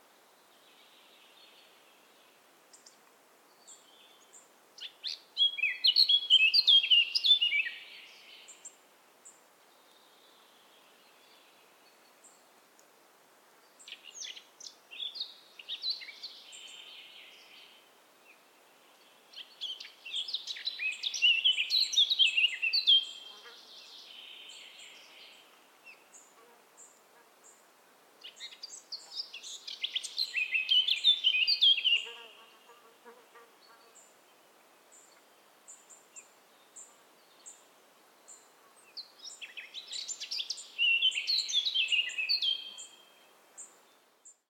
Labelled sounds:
Eurasian Blackcap (Sylvia atricapilla)
- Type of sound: song